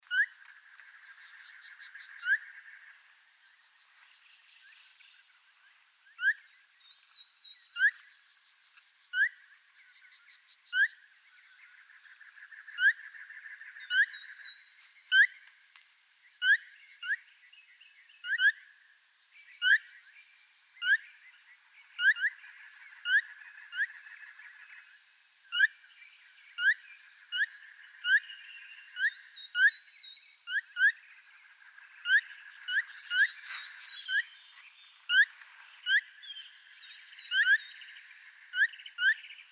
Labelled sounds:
Phainopepla (Phainopepla nitens)
- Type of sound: call
- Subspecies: lepida
- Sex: male
- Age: adult
- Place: Palo Blanco Drive, Organ Pipe Cactus N.M., Pima County, Arizona, United States
- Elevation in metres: 500
- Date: 2019-02-28 07:12
- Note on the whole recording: adult male callling from an exposed perch 6 m up on top of a mesquite, joined by a female, but nothing particular going on